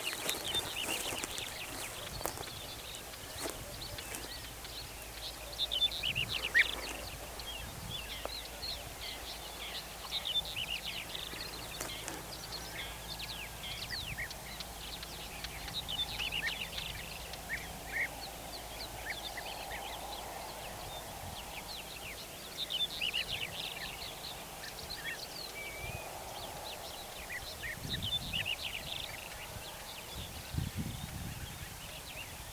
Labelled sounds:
Red-headed Bunting (Emberiza bruniceps)
- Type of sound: song